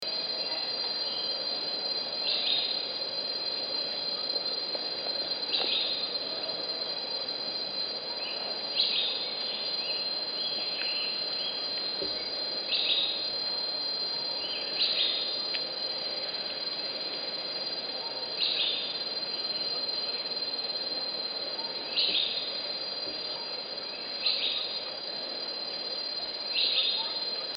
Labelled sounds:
Yellow-streaked Greenbul (Phyllastrephus flavostriatus)
- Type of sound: call
- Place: Kurisa Moya, Tzaneen, Limpopo, South Africa
- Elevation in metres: 1500
- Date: 2019-01-15 08:30